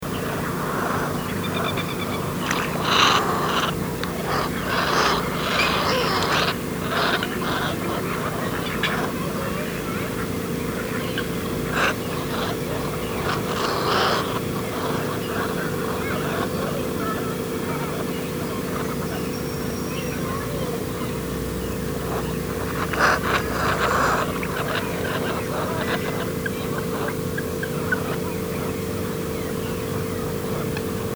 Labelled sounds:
Freckled Duck (Stictonetta naevosa)
- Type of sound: call
- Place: Prospect Vale, Meander Valley Council, Tasmania, Australia
- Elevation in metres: 140
- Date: 2019-10-28 01:30